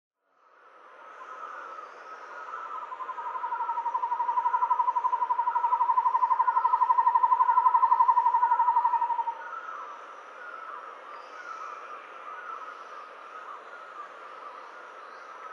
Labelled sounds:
Asian Barred Owlet (Glaucidium cuculoides)
- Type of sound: song
- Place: Eagle Nest, Sessni area and lower, Arrunachal Pradesh, India
- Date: 2018-04-02 17:00